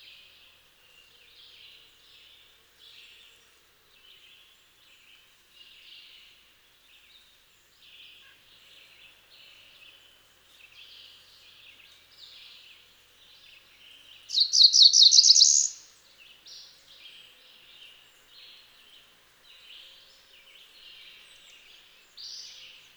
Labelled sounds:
Cerulean Warbler (Setophaga cerulea)
- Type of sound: song